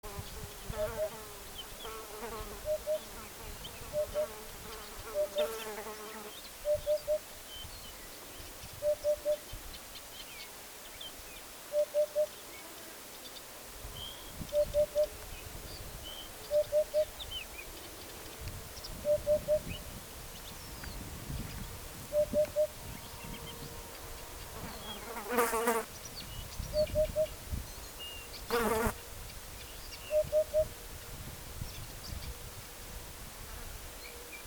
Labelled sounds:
Eurasian Hoopoe (Upupa epops)
- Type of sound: song
- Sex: male
- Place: Yrgyz District, Aktobe, Kazakhstan
- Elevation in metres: 120
- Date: 2014-05-17 08:00